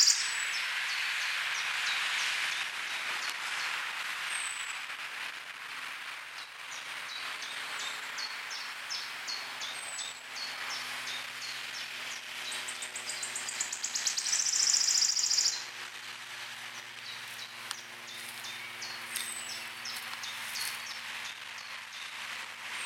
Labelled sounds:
Wood Warbler (Phylloscopus sibilatrix)